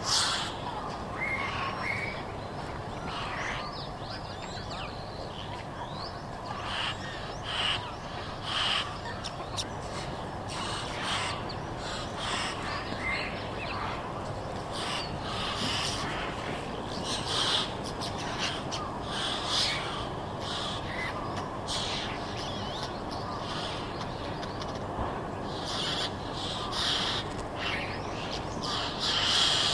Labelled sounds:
Fawn-breasted Bowerbird (Chlamydera cerviniventris)
- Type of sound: call